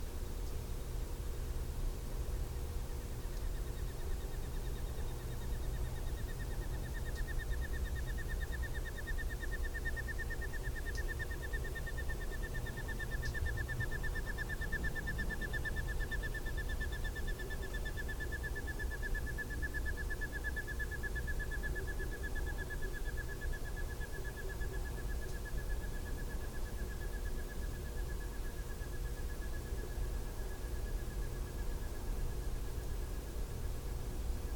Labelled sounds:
Common Goldeneye (Bucephala clangula)
- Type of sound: nocturnal flight call
- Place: Cavan-Monaghan (near Millbrook), Peterborough County, Ontario, Canada
- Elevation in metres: 240
- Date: 2021-12-26 05:00
- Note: Millbrook Nocturnal Flight Call Station. Wing whistling